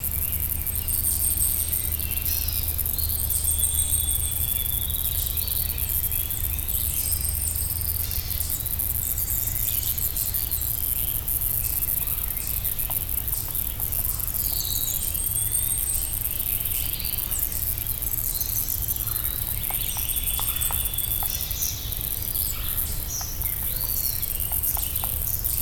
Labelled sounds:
Blackpoll Warbler (Setophaga striata)
- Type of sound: song
- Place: Upperville, Fauquier County, Virginia, United States
- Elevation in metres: 150
- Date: 2023-05-13 10:10